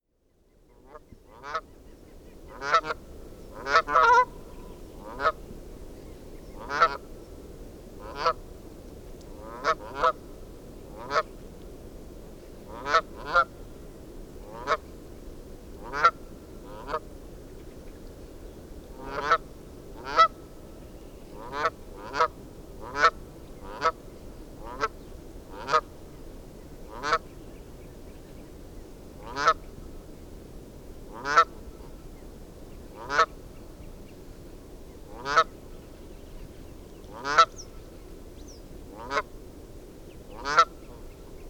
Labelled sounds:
Canada Goose (Branta canadensis)
- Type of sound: alarm call, song
- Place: Järpen, Åre Municipality, Jämtlands län, Sweden
- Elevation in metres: 320
- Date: 2015-05-17 13:00